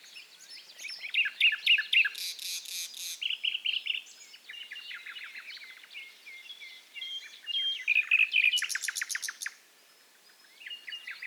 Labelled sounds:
Common Nightingale (Luscinia megarhynchos)
- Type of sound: song